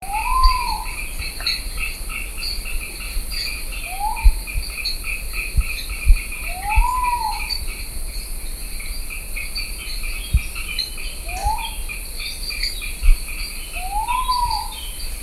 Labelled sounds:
Crested Cuckoo-Dove (Reinwardtoena crassirostris)
- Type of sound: song
- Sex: male
- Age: adult
- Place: Keriaka limestone karst, Autonomous Region of Bougainville, Papua New Guinea
- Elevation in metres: 1245
- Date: 2022-11-09 15:10